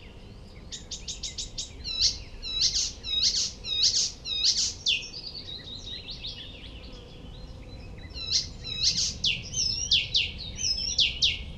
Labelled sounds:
Icterine Warbler (Hippolais icterina)
- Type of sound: song